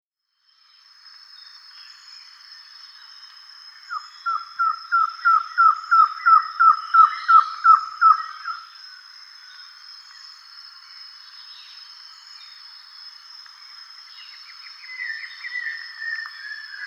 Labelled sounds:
Green-backed Trogon (Trogon viridis)
- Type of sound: song
- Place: Allpahuayo - Mishana Reserve, Loreto, Peru
- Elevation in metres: 120
- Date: 2010-07-22 7:00